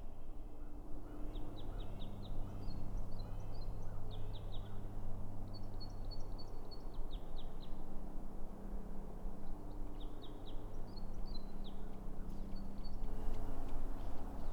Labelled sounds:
Red Crossbill (Loxia curvirostra)
- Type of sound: song